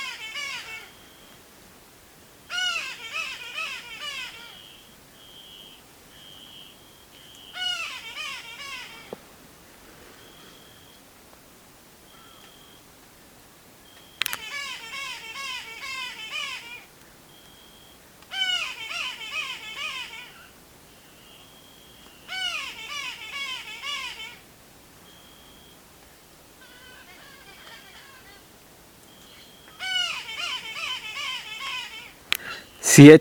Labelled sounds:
White-capped Parrot (Pionus seniloides)
- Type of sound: song